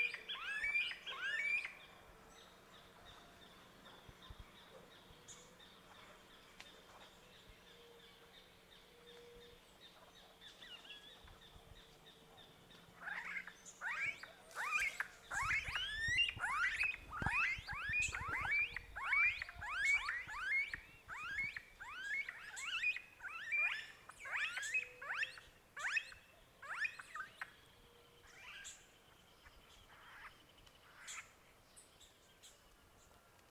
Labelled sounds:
Smooth-billed Ani (Crotophaga ani)
- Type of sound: call